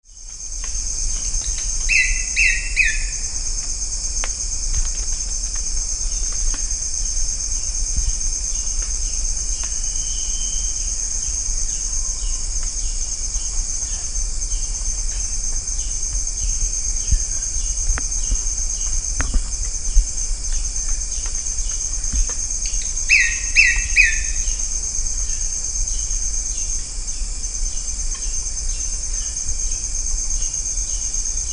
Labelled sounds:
Brownish Twistwing (Cnipodectes subbrunneus)
- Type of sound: song?
- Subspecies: minor
- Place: Madre Selva, Loreto, Peru
- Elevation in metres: 100
- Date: 2009-05-01 15:25